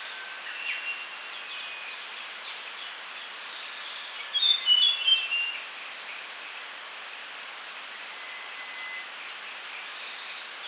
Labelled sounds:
Cockerell's Fantail (Rhipidura cockerelli)
- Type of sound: song